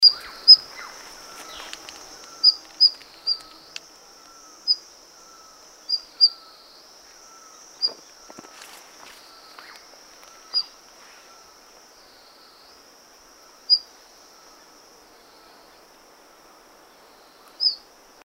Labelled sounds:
Golden Bush Robin (Tarsiger chrysaeus)
- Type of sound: call
- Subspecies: chrysaeus
- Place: Narphung, Trashigang, Bhutan
- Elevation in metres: 2100
- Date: 2012-11-21 08:00
- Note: A pair seen, though briefly many times, in roadside vegetation on upper and lower bank moving back and forth. After playback of XC114992